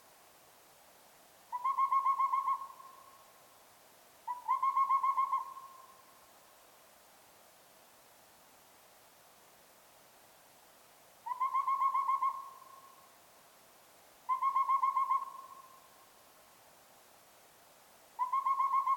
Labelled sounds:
Boreal Owl (Aegolius funereus)
- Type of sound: song